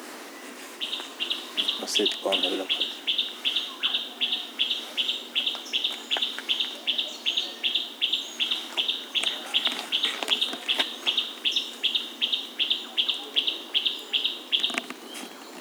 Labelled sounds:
Brown-headed Apalis (Apalis alticola)
- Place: Karatu, Karatu, Manyara Region, Tanzania
- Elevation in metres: 1600
- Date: 2023-04-28 14:00